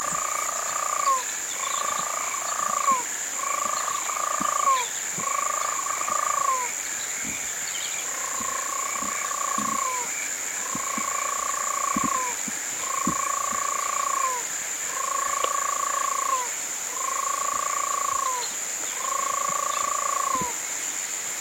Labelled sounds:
Ash-throated Crake (Mustelirallus albicollis)
- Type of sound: song
- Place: Roura, Beauséjour, French Guiana
- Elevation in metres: 110
- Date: 2019-05-05 09:00